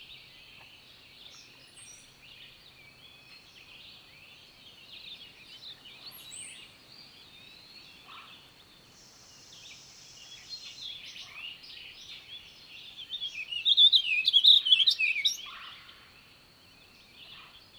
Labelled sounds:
Warbling Vireo (Vireo gilvus)
- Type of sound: song